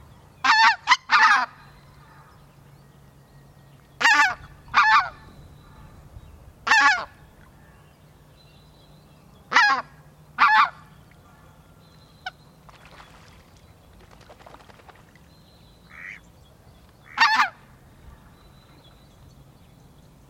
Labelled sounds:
Greater White-fronted Goose (Anser albifrons)
- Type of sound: call
- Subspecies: flavirostris
- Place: Porth Hellick Pool, St Mary's, Isles of Scilly, England, United Kingdom
- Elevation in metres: 2
- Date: 2013-04-06 13:41
- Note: Same 6 (2nd cal-y spring) as in XC124009, XC123892, XC123891, XC123890 & XC118578. They were very vocal today: in this recording, all 6 were bathing in close proximety to one of the bird hides. Recording unedited